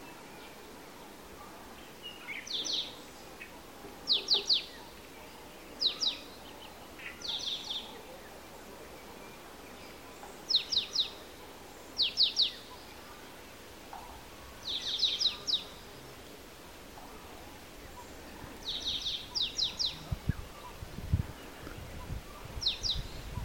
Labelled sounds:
African Pied Wagtail (Motacilla aguimp)
- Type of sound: song
- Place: Choma, Southern, Zambia
- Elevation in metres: 1400
- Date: 2015-02-10 08:30
- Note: Songs from pair of adults